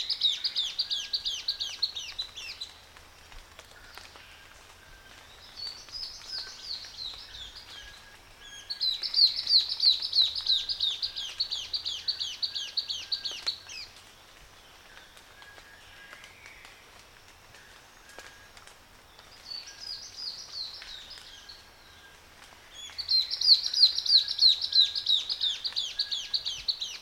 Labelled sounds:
Spot-backed Antbird (Hylophylax naevius)
- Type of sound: song